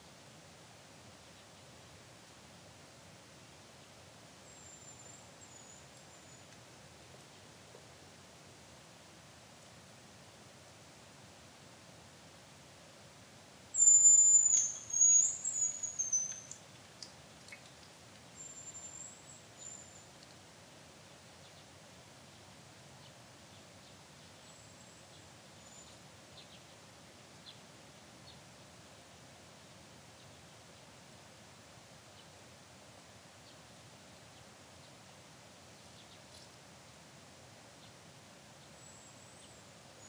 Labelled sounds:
Hazel Grouse (Tetrastes bonasia)
- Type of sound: song